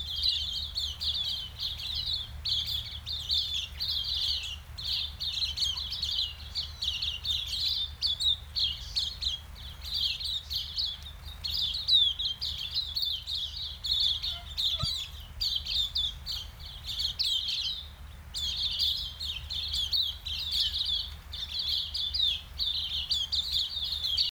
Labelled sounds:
Silvereye (Zosterops lateralis)
- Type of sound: song